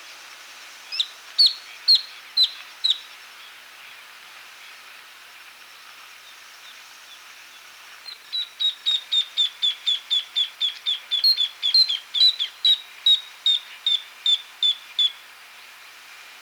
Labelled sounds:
Freckle-breasted Thornbird (Phacellodomus striaticollis)
- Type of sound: duet, subsong
- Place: Reserva Ecológica Costanera Sur, Capital Federal, Buenos Aires, Argentina
- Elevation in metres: 10
- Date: 1995-01-02 9:15
- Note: DCB 061-7